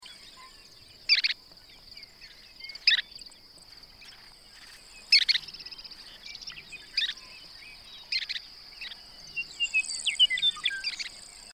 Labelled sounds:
Chestnut-collared Longspur (Calcarius ornatus)
- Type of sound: call
- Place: Lemmon Lake Road, Grand River National Grasslands, Perkins Co., South Dakota, United States
- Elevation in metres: 720
- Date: 2012-06-11 06:15
- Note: natural vocalization; calls from a fly-by male bird, with one song in flight at the end of the cut